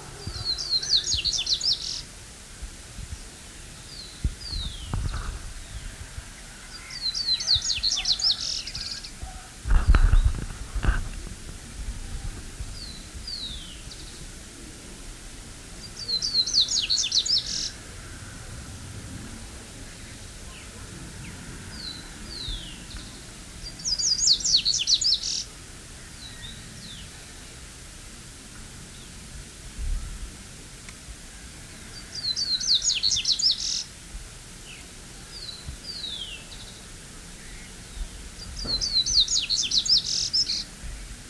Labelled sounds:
Yellow-bellied Seedeater (Sporophila nigricollis)
- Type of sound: song